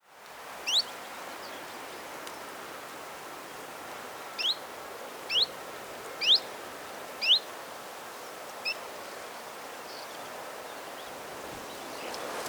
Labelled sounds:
Common Chiffchaff (Phylloscopus collybita)
- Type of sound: call
- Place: Zouiet El Mgaiez, Haouaria, Nabeul, Tunisia
- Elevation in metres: 10
- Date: 2016-02-28 10:15